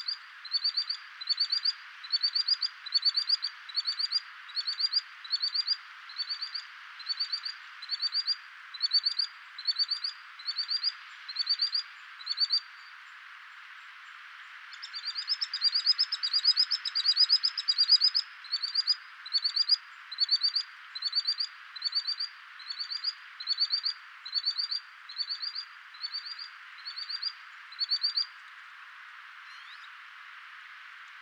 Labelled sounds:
Common Sandpiper (Actitis hypoleucos)
- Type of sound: song